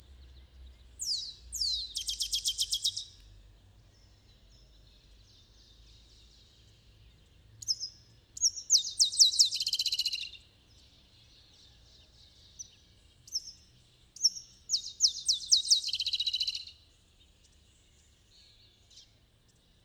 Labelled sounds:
White-throated Towhee (Melozone albicollis)
- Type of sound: song
- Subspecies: albicollis
- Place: MEX, Oax, oaxaca Jardin Botanico, Mexico
- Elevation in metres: 1600
- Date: 2023-05-28 05:52